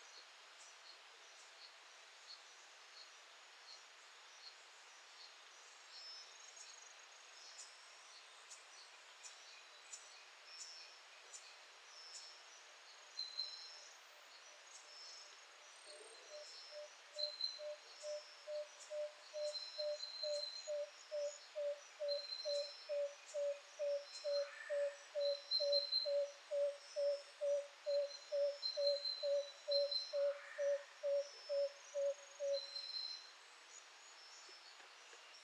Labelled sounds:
Tawny-bellied Screech Owl (Megascops watsonii)
- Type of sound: song